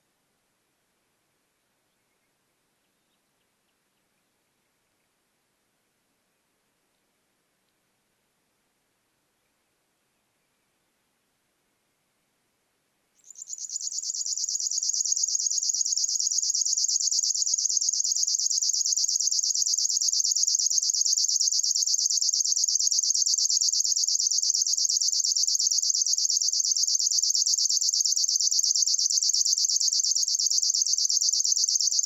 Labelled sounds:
River Warbler (Locustella fluviatilis)
- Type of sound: song